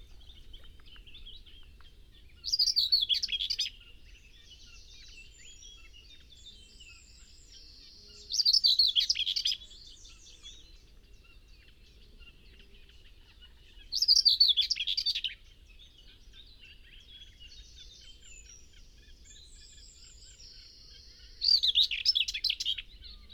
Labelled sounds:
Common Whitethroat (Curruca communis)
- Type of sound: song